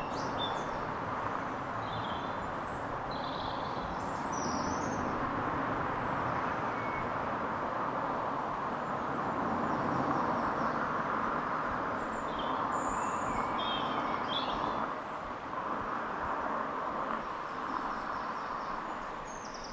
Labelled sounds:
Eurasian Blackcap (Sylvia atricapilla)
- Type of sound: song